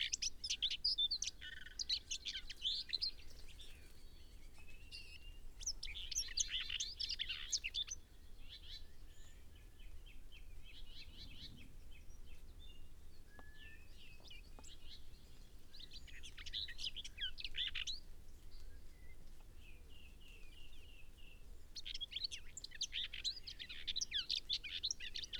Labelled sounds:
Common Whitethroat (Curruca communis)
- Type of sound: song